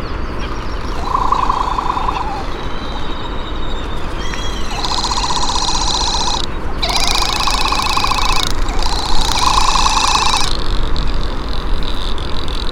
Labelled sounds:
Great Frigatebird (Fregata minor)